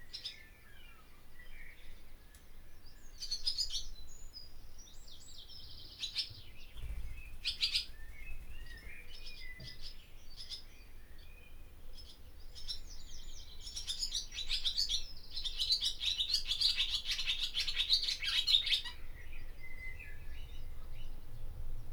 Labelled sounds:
Barn Swallow (Hirundo rustica)
- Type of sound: song